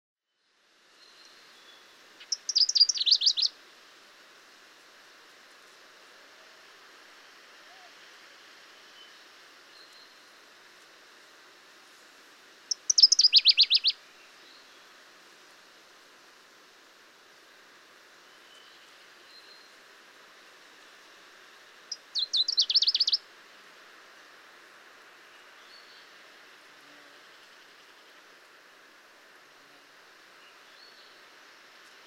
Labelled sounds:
Yellow-streaked Warbler (Phylloscopus armandii)
- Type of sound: song
- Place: Beishan National Forest Park, Qinghai, China
- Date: 2019-07-06 18:00